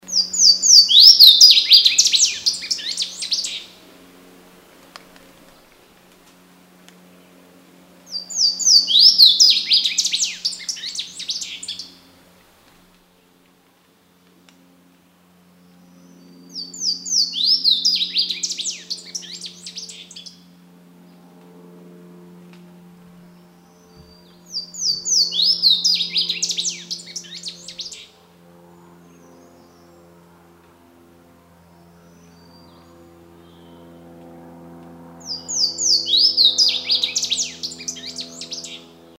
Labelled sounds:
Louisiana Waterthrush (Parkesia motacilla)
- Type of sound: song
- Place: Schoolhouse Gap Trail, Great Smoky Mountains National Park, Tennessee, United States
- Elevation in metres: 500
- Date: 2012-05-23
- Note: song from a bird that had just chased another off through its territory